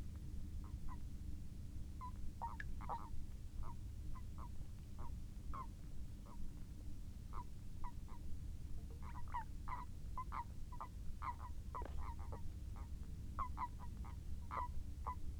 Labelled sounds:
Common Toad (Bufo bufo)
- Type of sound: advertisement call